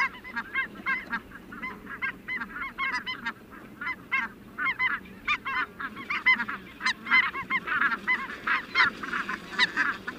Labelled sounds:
Ross's Goose (Anser rossii)